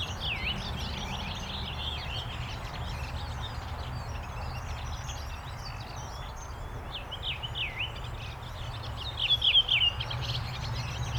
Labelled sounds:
Redwing (Turdus iliacus)
- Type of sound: song